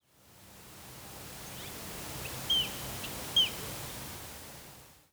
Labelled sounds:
Chilean Flicker (Colaptes pitius)
- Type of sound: call
- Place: Mahuida - Sendero Guayacan, Chile
- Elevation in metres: 1000
- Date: 2024-04-08 09:30